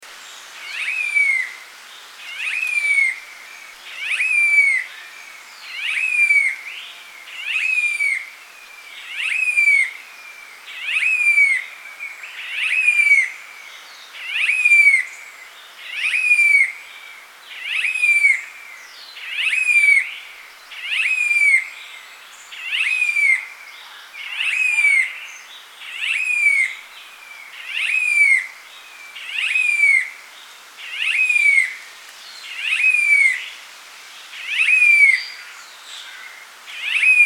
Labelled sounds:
Chestnut-sided Shrike-Vireo (Vireolanius melitophrys)
- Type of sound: call, song
- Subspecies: melitophrys
- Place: NE slope Volcan de Fuego, Jalisco, Mexico
- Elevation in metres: 1800
- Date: 2015-04-05 10:37